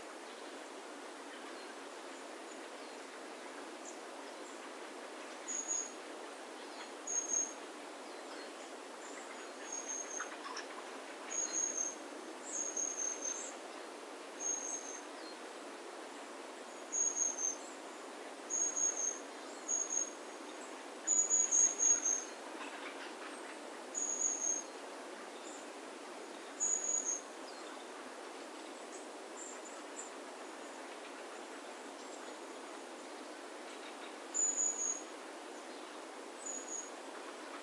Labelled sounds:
Fieldfare (Turdus pilaris)
- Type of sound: call